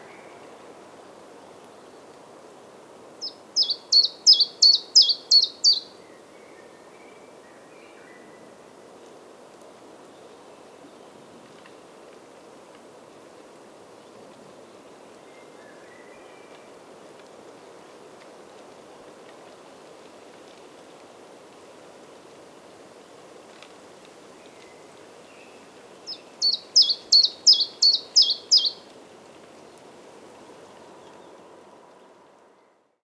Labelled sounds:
Common Chiffchaff (Phylloscopus collybita)
- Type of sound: song